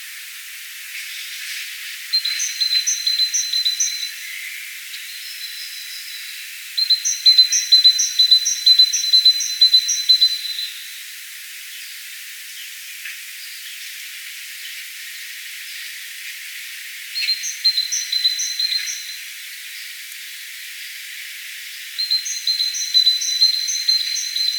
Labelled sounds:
Great Tit (Parus major)
- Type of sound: song